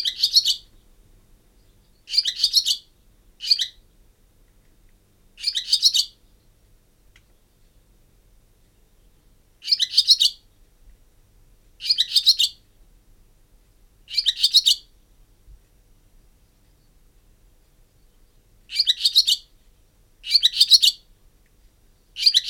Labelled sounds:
Barn Swallow (Hirundo rustica)
- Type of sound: call